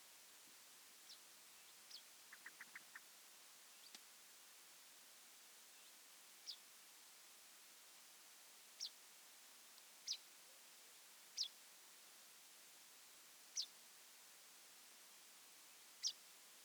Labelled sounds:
Tawny Pipit (Anthus campestris)
- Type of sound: flight call